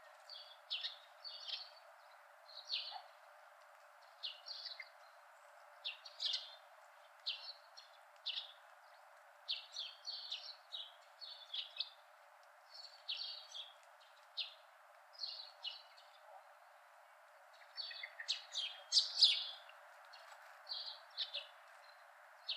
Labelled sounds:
Eurasian Tree Sparrow (Passer montanus)